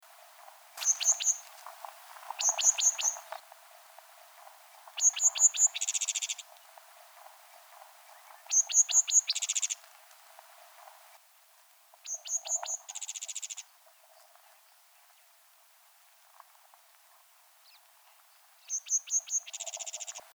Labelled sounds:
White-naped Tit (Machlolophus nuchalis)
- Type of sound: song
- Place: 47km west of Bhuj, Kutch, Gujarat, India
- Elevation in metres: 180
- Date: 2013-01-29 08:15